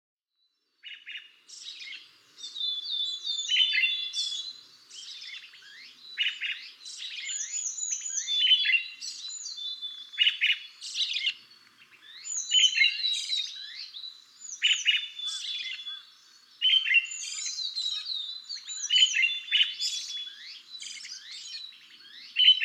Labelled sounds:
Brown-headed Thrush (Turdus chrysolaus)
- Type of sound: song
- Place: Mount Fuji east side, Japan
- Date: 2015-05-20 9:00